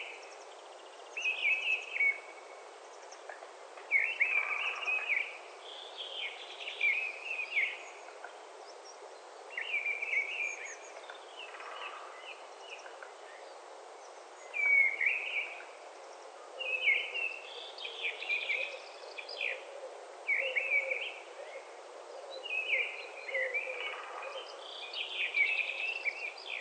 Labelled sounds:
Great Spotted Woodpecker (Dendrocopos major)